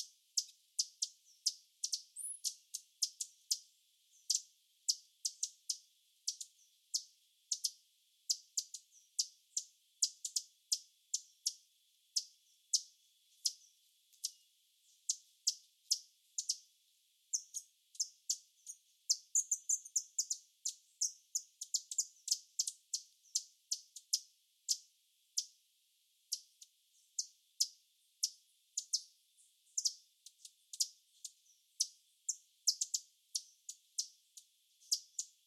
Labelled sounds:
Paradise Tanager (Tangara chilensis)
- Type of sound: call